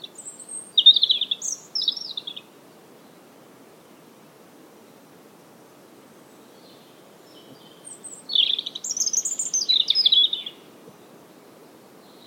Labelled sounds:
European Robin (Erithacus rubecula)
- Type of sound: song